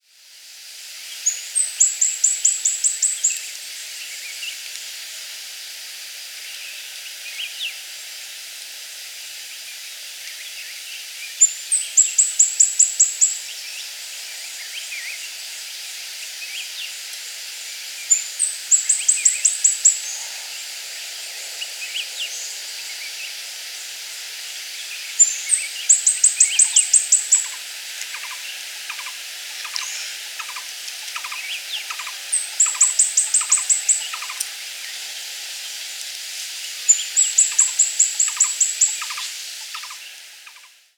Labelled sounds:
Scarlet-backed Flowerpecker (Dicaeum cruentatum)
- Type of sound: song
- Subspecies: cruentatum
- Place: Pha Tang Shrine, Wiang Kaen District, Chiang Rai, Thailand
- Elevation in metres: 550
- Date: 2023-02-26 16:03